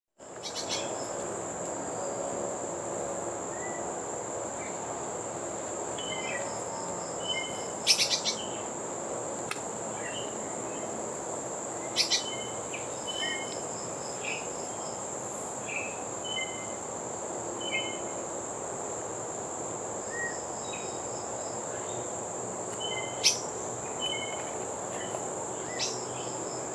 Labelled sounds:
Little Spiderhunter (Arachnothera longirostra)
- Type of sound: call
- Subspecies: longirostra
- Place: Dairy Farm Nature Park, Singapore
- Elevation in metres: 70
- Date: 2018-02-10 08:50
- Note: 2 Little Spiderhunters foraging together. Seemed like only one of them was calling, but not 100% certain. Noise reduction carried out